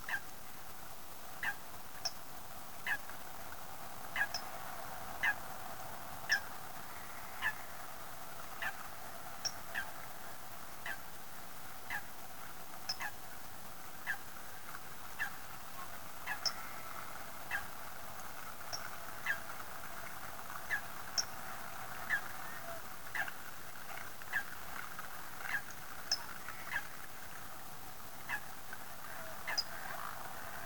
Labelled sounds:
Eurasian Coot (Fulica atra)